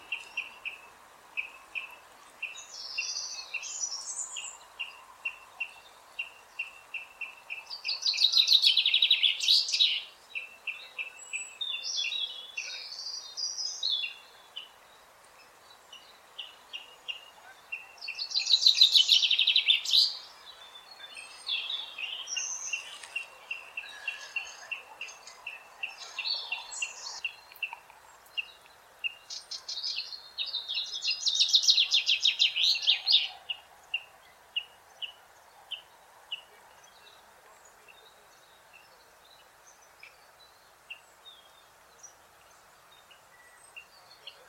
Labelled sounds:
Water Rail (Rallus aquaticus)
- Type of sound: call
- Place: Estuário do Âncora, Caminha, Viana do Castelo, Portugal
- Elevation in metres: 0
- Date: 2023-03-19 10:48